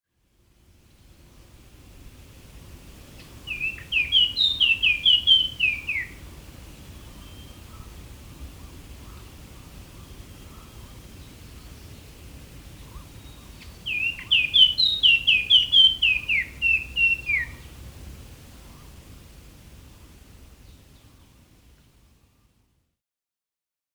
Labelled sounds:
Spot-throated Babbler (Pellorneum albiventre)
- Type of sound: song
- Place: Mount Lang Bian, Vietnam
- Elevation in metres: 2000